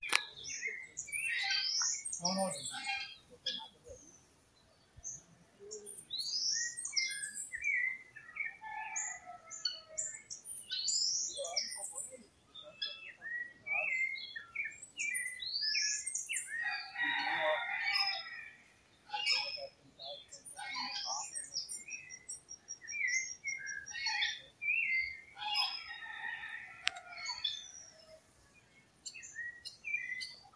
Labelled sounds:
Glaucous Tanager (Thraupis glaucocolpa)
- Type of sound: call
- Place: El Hatillo (near Caracas), Libertador, Capital District, Venezuela
- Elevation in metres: 750
- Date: 2022-06-26 11:30
- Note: Heard in seconds 3, 7, 11, 16 and 21